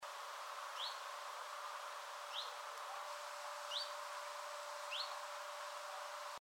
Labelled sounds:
Common Chiffchaff (Phylloscopus collybita)
- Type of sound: call
- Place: Hel, Powiat pucki, Pomorskie, Poland
- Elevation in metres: 0
- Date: 2022-10-19 07:30